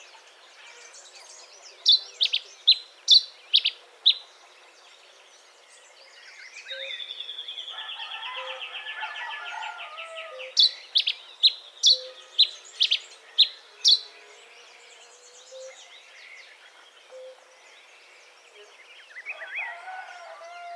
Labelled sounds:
Grey Pileated Finch (Coryphospingus pileatus)
- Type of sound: song
- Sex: male
- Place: Mana Dulce, Cundinamarca, Colombia
- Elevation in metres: 380
- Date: 2020-03-22 09:00
- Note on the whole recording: same ind. as XC537254